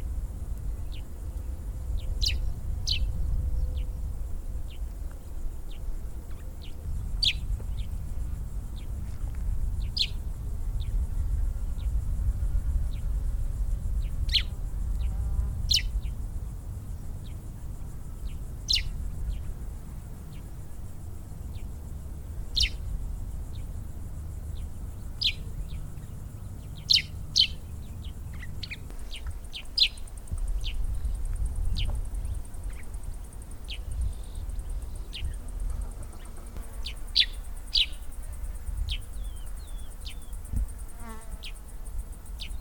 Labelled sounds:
Yellow-throated Sparrow (Gymnoris xanthocollis)